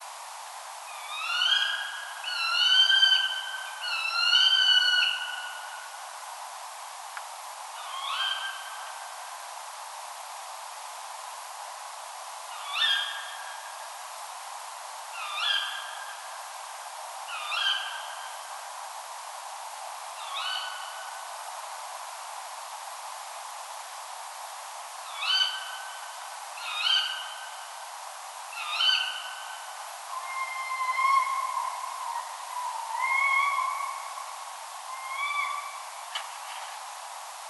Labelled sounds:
Tawny Owl (Strix aluco)
- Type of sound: call
- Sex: female
- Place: Siebentischwald, Augsburg, Bavarian Swabia, Bavaria, Germany
- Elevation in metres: 500
- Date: 2014-09-10 23:00